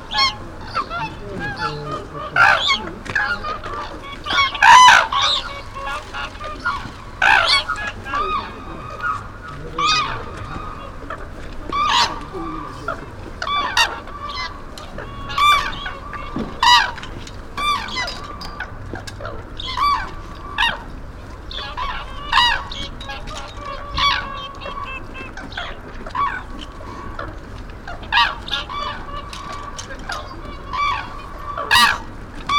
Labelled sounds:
Red-crowned Crane (Grus japonensis)
- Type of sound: call